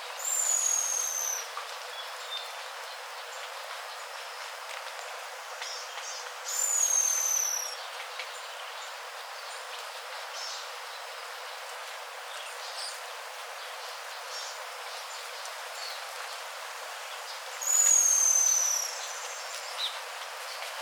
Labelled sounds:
White-whiskered Puffbird (Malacoptila panamensis)